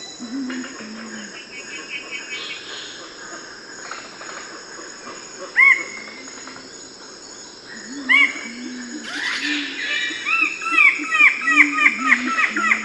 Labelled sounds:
Red Bird-of-paradise (Paradisaea rubra)
- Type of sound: display